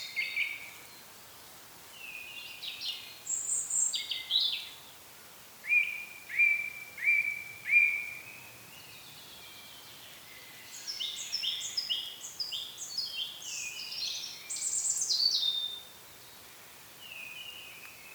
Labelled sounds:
Song Thrush (Turdus philomelos)
- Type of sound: song